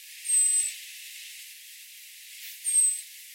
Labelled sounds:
Common Blackbird (Turdus merula)
- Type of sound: call
- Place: Amsterdam, Amsterdam, Noord-Holland, Netherlands
- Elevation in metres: 0
- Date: 2012-03-12 13:00